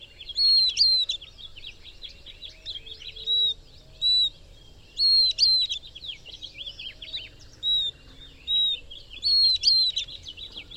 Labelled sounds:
Northern Beardless Tyrannulet (Camptostoma imberbe)
- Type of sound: song
- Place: Presa de los carros, Chietla, Puebla, Mexico
- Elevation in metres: 1100
- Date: 2016-07-14 08:00